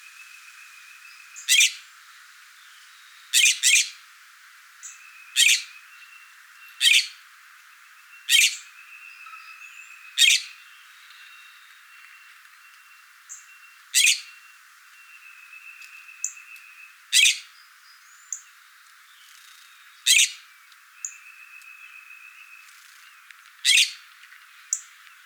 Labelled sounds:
Woodhouse's Scrub Jay (Aphelocoma woodhouseii)
- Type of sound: alarm call
- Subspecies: texana
- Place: Friedrich Park, San Antonio, Bexar, Texas, United States
- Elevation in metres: 360
- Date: 2012-05-04 14:28
- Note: This Scrub-Jay was scolding me at a bird blind in Friedrich Park, San Antonio, Texas